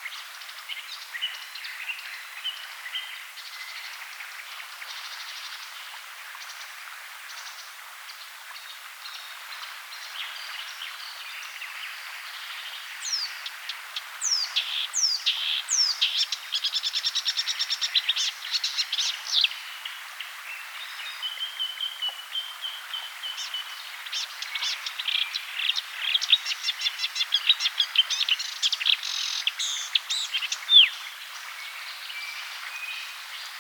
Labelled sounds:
Marsh Warbler (Acrocephalus palustris)
- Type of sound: song